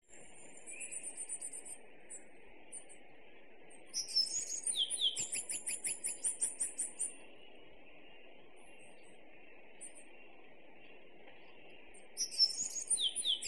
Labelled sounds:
Slate-colored Seedeater (Sporophila schistacea)
- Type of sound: song
- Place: Lago Bayano, Panama
- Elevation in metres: 80
- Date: 2011-04-16 08:30